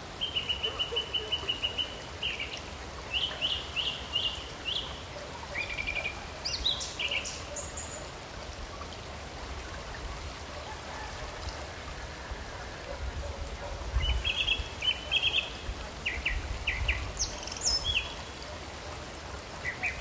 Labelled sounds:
Song Thrush (Turdus philomelos)
- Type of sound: song